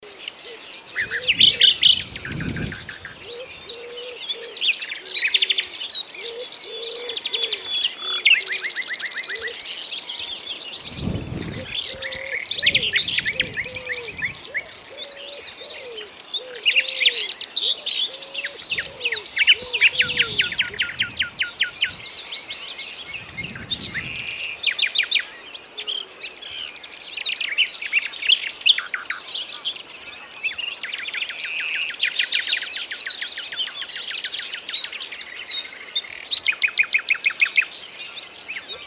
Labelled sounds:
Common Nightingale (Luscinia megarhynchos)
- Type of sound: song
- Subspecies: megarhynchos
- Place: Zuidoever Mokbaai, Texel, Netherlands
- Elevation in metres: 4
- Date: 2010-05-01 9:30